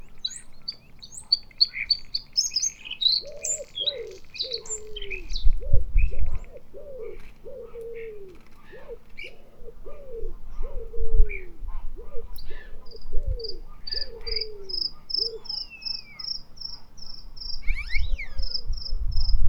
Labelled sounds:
Bluethroat (Luscinia svecica)
- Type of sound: song
- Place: Brandenburg (near Havelsee), Brandenburg, Germany
- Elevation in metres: 30
- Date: 2017-04-17 10:20
- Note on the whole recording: same bird as XC354958